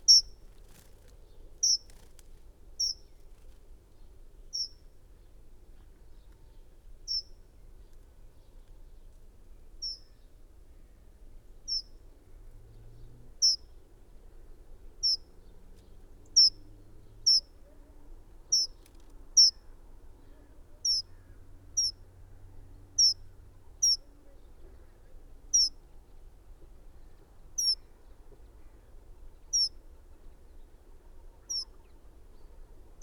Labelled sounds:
Dunnock (Prunella modularis)
- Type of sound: call